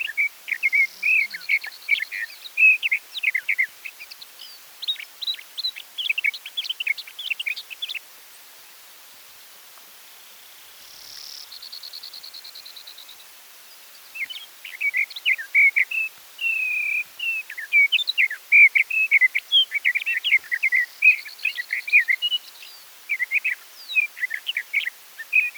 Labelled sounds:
Sage Thrasher (Oreoscoptes montanus)
- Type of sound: song